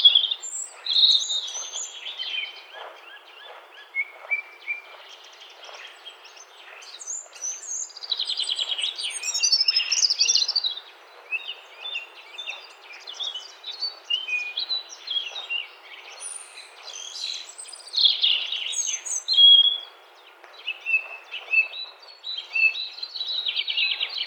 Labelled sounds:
Song Thrush (Turdus philomelos)
- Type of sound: song